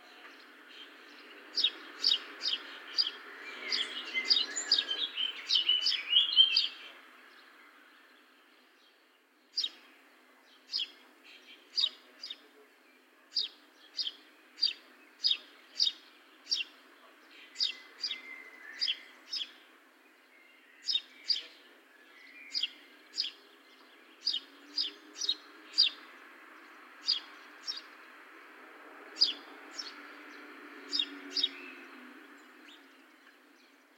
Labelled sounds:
House Sparrow (Passer domesticus)